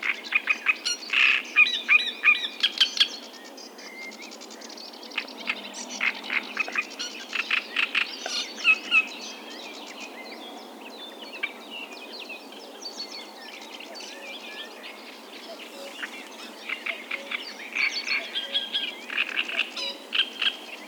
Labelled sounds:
Great Reed Warbler (Acrocephalus arundinaceus)
- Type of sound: song